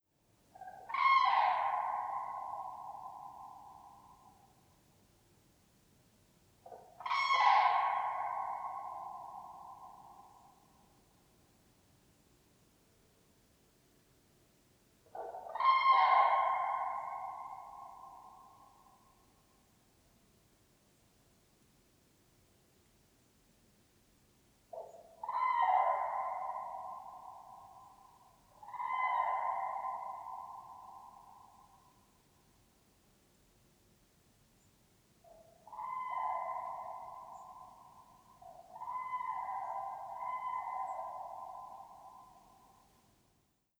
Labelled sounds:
Common Crane (Grus grus)
- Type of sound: call
- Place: Bäcksjön, Umeå, Västerbottens län, Sweden
- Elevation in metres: 70
- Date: 2019-08-06 22:00